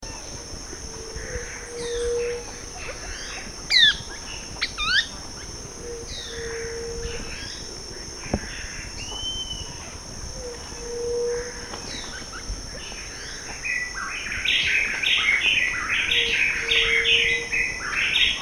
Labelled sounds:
White-lored Spinetail (Synallaxis albilora)
- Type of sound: song
- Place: Nossa Senhora do Livramento, Mato Grosso, Brazil
- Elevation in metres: 130
- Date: 2014-03-29 07:30